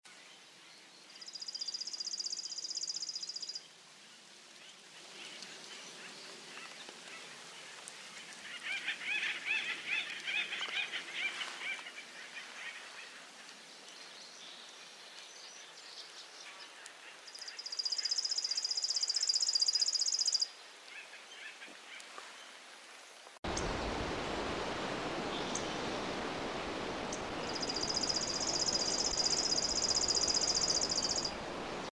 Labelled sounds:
Chipping Sparrow (Spizella passerina)
- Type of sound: song
- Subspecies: arizonae
- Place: Middle Peak, San Diego, California, United States
- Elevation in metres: 1500
- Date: 2000-07-02 11:40
- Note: two recordings combined (very obvious), total of three songs